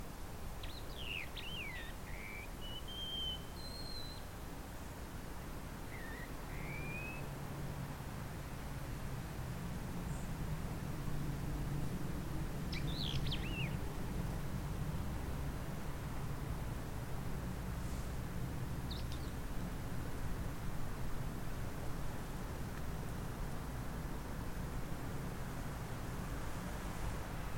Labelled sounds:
Wallcreeper (Tichodroma muraria)
- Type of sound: song
- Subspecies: muraria
- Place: Bunker (near Üröm), Budapest, Budapest, Hungary
- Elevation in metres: 220
- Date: 2015-12-02 09:12
- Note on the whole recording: No modification. A Wallcreper was singing in an abandoned quarry, while searching for food on the rocks